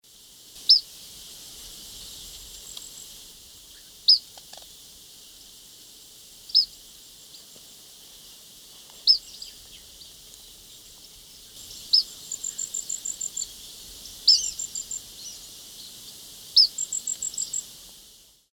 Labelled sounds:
Vermilion Flycatcher (Pyrocephalus obscurus)
- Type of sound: call
- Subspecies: piurae
- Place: Loja: Río Chira near Zapotillo, Ecuador
- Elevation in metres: 200